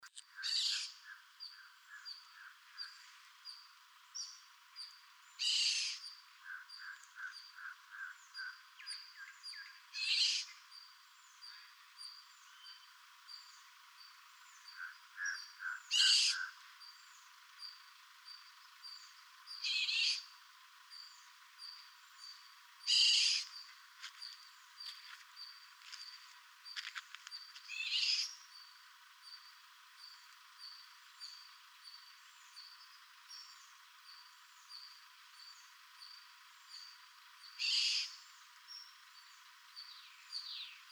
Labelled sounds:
Indian Golden Oriole (Oriolus kundoo)
- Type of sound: call
- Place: Kalapet, Villupuram, Tamil Nadu, India
- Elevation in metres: 30
- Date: 2014-09-11 11:30